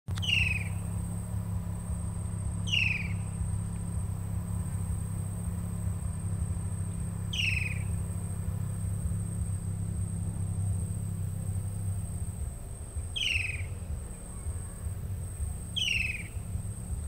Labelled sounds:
Black-capped Kingfisher (Halcyon pileata)
- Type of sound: call
- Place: Sekinchan, Selangor, Malaysia
- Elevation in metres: 10
- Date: 2020-11-07 14:00